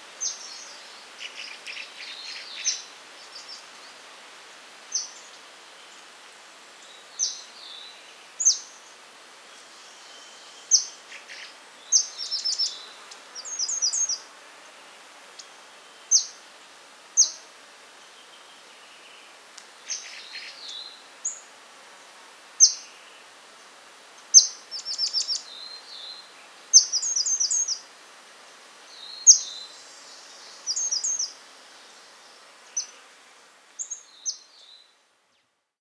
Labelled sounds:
Yellow-bellied Fantail (Chelidorhynx hypoxanthus)